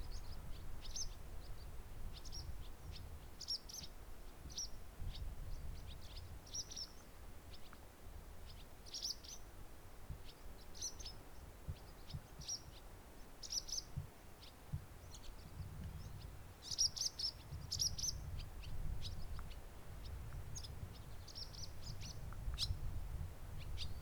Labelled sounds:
Barn Swallow (Hirundo rustica)